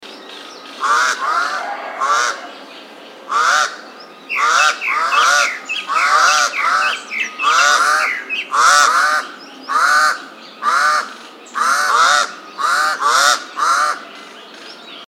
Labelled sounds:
Pied Crow (Corvus albus)
- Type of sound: call
- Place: Lilongwe, Central Region, Area 3, Malawi
- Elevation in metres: 1100
- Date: 2015-11-25 05:33
- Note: Same individual as XC297934